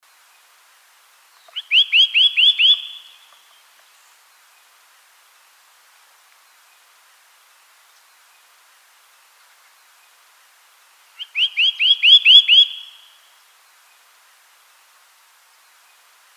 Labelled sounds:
Reunion Cuckooshrike (Lalage newtoni)
- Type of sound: song
- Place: La Roche Ecrite Nature Reserve, Réunion, France
- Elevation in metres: 1500
- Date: 2012-11-23